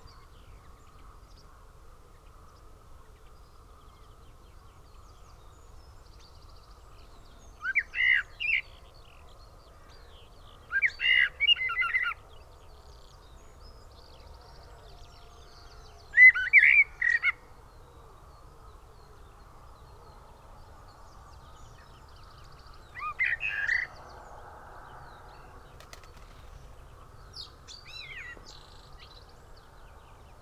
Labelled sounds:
Common Blackbird (Turdus merula)
- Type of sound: song